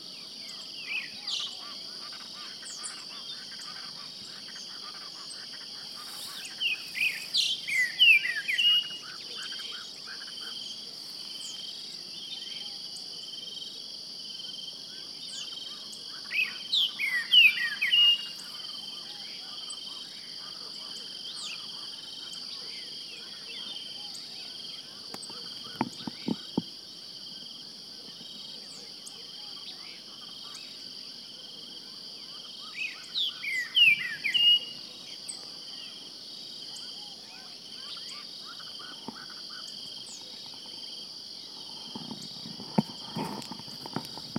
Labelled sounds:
Streaked Saltator (Saltator striatipectus)
- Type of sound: song